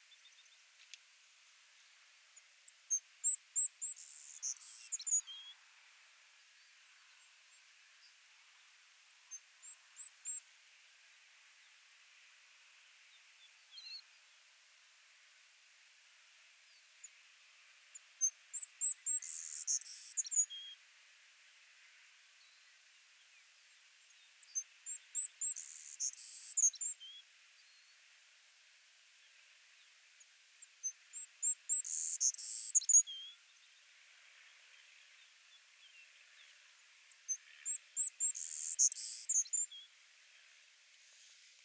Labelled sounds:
Savannah Sparrow (Passerculus sandwichensis)
- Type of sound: song